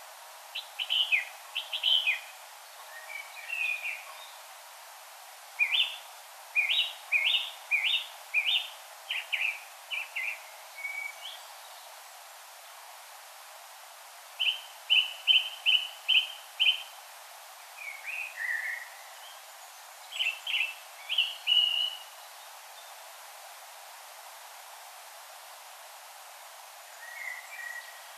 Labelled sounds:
Song Thrush (Turdus philomelos)
- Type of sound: song